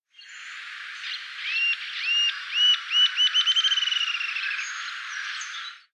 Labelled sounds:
Bluish-fronted Jacamar (Galbula cyanescens)
- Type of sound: song
- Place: Villa Rica Coffee plantations, Pasco, Peru
- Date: 2008-08-02 07:15
- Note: ID certainty 100%. (Archiv. tape 535 side A track 145 seq. A)